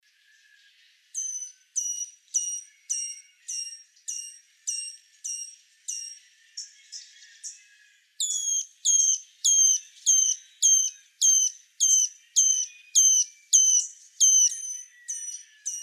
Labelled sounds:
Violet-crowned Hummingbird (Leucolia violiceps)
- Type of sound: song
- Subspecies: ellioti
- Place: Alamos, Sonora, Mexico
- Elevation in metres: 300
- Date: 2014-12-22 06:55
- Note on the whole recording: two birds singing, one closer, overlapping at times; background bird is the foreground bird in XC400851